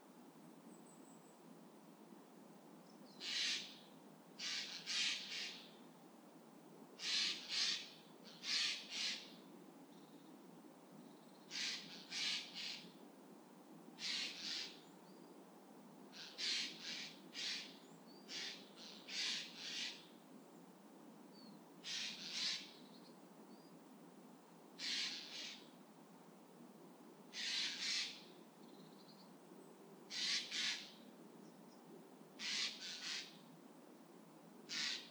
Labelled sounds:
Eurasian Jay (Garrulus glandarius)
- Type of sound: alarm call
- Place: Bobingen / Schwettinger -in Bayern, Germany
- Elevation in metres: 516
- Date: 2020-10-31